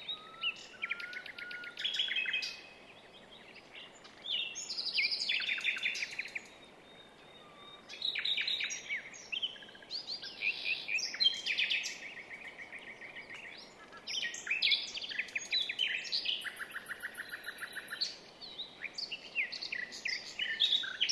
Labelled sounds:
Common Nightingale (Luscinia megarhynchos)
- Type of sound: song